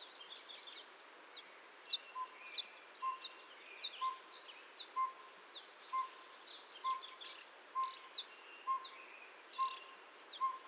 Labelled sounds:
Northern Pygmy Owl (Glaucidium californicum)
- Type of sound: song